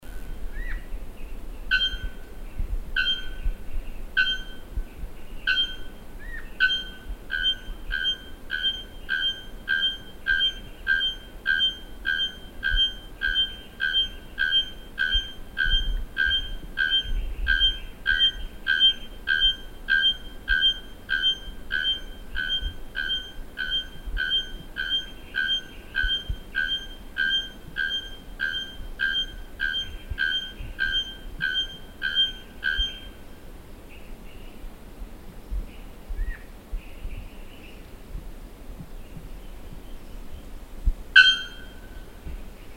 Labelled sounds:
Bare-throated Bellbird (Procnias nudicollis)
- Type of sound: song
- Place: APA Capivari Monos, São Paulo, SP, Brazil
- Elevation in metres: 700
- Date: 2010-09-20 14:00